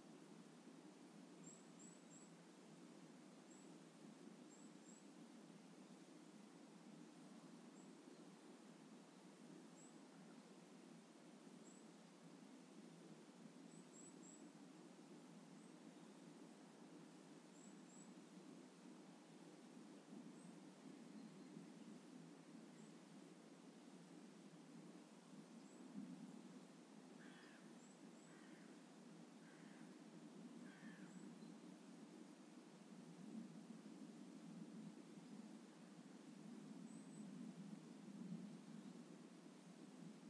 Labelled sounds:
Goldcrest (Regulus regulus)
- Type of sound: call